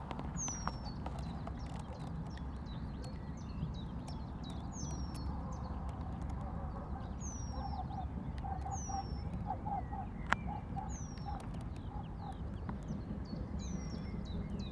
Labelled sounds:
Eurasian Penduline Tit (Remiz pendulinus)
- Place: Mykolaiv, Mykolaivs'kyi district, Lviv Oblast, Ukraine
- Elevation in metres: 280
- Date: 2023-04-18 10:30